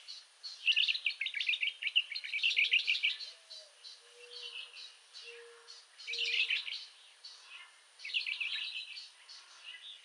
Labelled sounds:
Crissal Thrasher (Toxostoma crissale)
- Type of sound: call